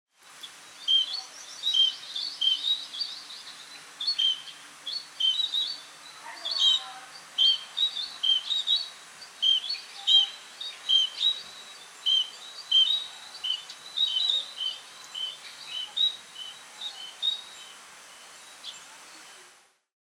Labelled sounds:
Grey-headed Mannikin (Lonchura caniceps)
- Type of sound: call
- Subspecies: caniceps
- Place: Airways Hotel, National Capital District, Papua New Guinea
- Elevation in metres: 90
- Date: 2019-09-04 09:00